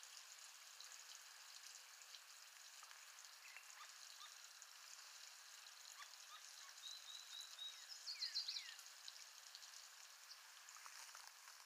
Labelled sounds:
Pyrrhuloxia (Cardinalis sinuatus)
- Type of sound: song